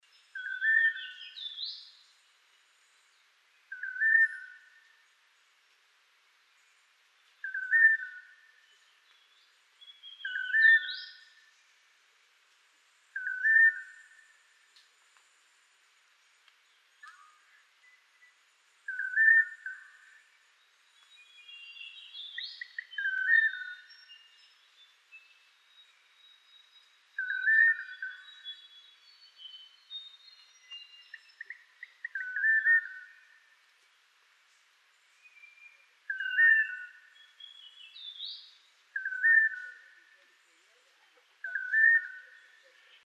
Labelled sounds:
Long-tailed Manakin (Chiroxiphia linearis)
- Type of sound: call
- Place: Canada Honda, near El Triunfo, Chiapas, Mexico
- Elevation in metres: 1400
- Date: 2015-03-27 07:13